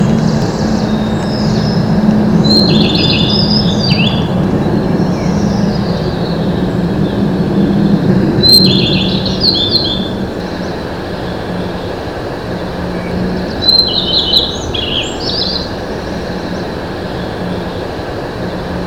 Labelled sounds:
Common Redstart (Phoenicurus phoenicurus)
- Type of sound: song
- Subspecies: phoenicurus
- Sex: male
- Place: Baarn, Baarn, Utrecht, Netherlands
- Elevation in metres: 0
- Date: 2021-04-17 09:15